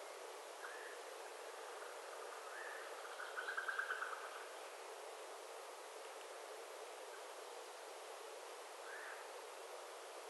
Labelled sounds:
Common Cuckoo (Cuculus canorus)